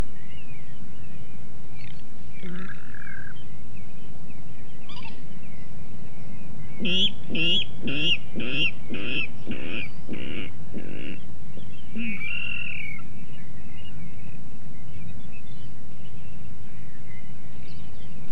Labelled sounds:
Water Rail (Rallus aquaticus)
- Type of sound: sharming
- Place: Tacumshane, Wexford, County Wexford, Ireland
- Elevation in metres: 0
- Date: 2022-03-26 05:30